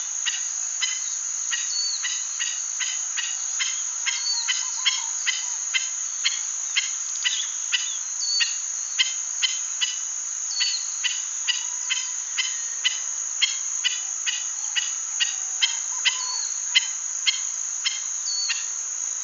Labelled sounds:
Black-necked Stilt (Himantopus mexicanus)
- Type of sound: call
- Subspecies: knudseni
- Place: Hanalei NWR, Kauai County, Hawaii, United States
- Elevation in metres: 10
- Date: 2019-10-09 13:17